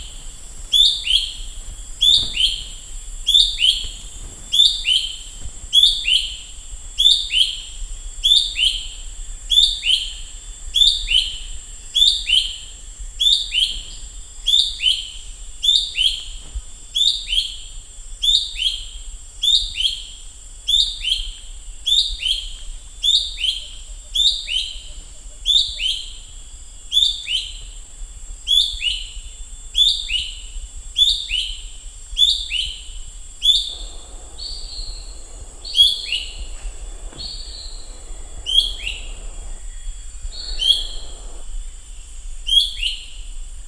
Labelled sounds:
Malaysian Hawk-Cuckoo (Hierococcyx fugax)
- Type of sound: song
- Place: Lochut, Waeng District, Narathiwat, Thailand
- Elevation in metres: 110
- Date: 2022-06-24 09:00